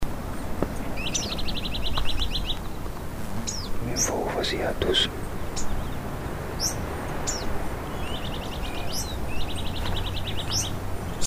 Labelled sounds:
Bran-colored Flycatcher (Myiophobus fasciatus)
- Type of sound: song
- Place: Aeropuerto de la ciudad de San Luis, San Luis, Argentina
- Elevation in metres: 400
- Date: 2012-02-06